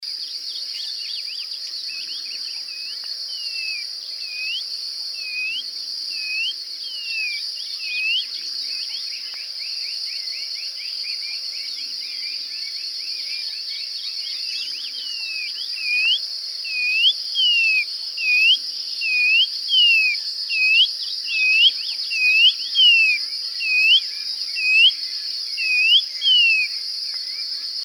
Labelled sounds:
White-bellied Seedeater (Sporophila leucoptera)
- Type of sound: song
- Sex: male
- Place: Biritiba-Mirim. Bairro Rio Acima, Brazil
- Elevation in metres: 750
- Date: 2005-10-20 08:15
- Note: marsh with scattered trees